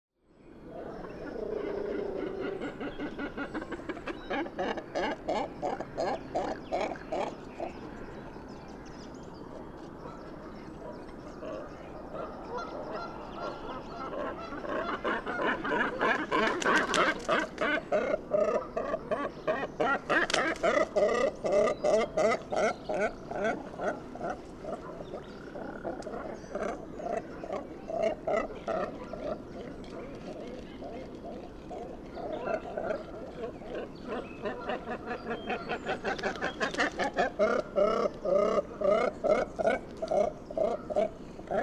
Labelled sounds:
Great Cormorant (Phalacrocorax carbo)
- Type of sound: call
- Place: Broek De Naeyer (near Willebroek), Antwerpen, Vlaanderen, Belgium
- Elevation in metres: 0
- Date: 2021-02-28 08:45
- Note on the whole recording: Calls at a colony